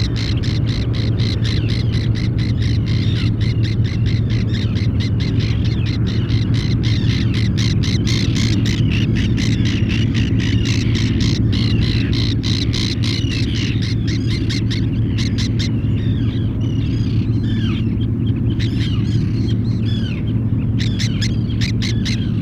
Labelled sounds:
Common Tern (Sterna hirundo)
- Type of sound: call